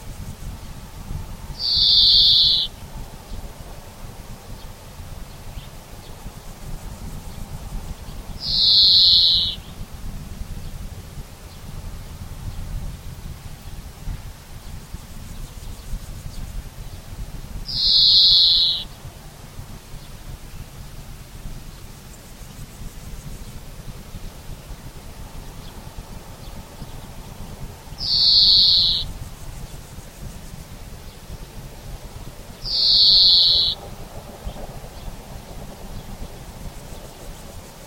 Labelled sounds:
European Greenfinch (Chloris chloris)
- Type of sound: call